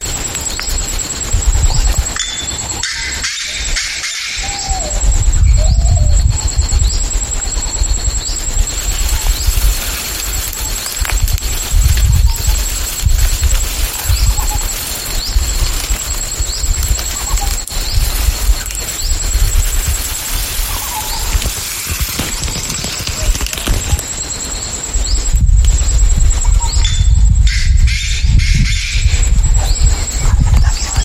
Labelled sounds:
Painted Francolin (Francolinus pictus)
- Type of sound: call
- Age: adult
- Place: Nilgala, Uva Province, Sri Lanka
- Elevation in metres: 180
- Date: 2020-01-08 05:30